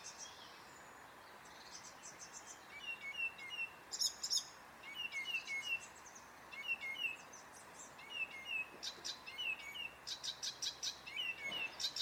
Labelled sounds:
Icterine Warbler (Hippolais icterina)
- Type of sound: song